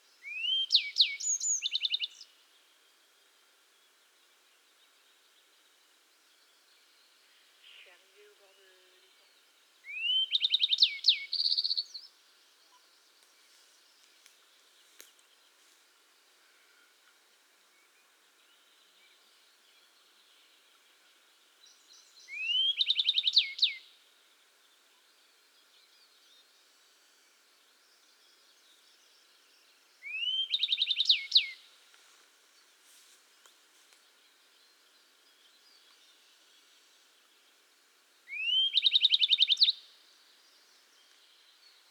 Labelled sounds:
Yellow-browed Bunting (Emberiza chrysophrys)
- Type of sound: song